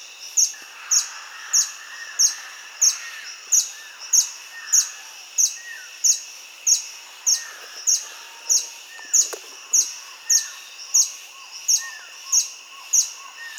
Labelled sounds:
White-bearded Hermit (Phaethornis hispidus)
- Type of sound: song